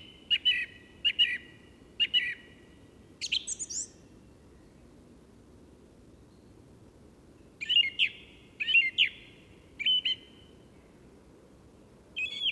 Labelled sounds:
Song Thrush (Turdus philomelos)
- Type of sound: song